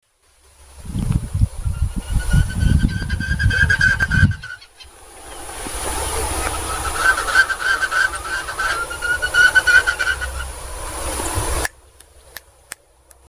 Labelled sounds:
Magellanic Snipe (Gallinago magellanica)
- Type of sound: call
- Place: Santa Ines, Lampa, Chile
- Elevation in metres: 400
- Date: 2007-08-18 18:10
- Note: nuptial call, chilean name: Becacina